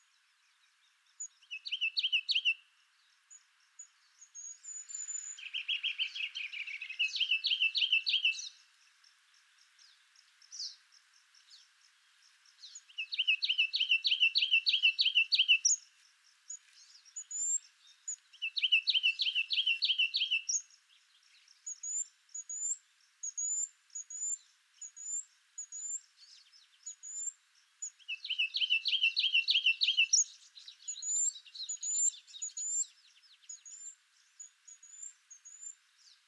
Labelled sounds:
Ruby-crowned Kinglet (Corthylio calendula)
- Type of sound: song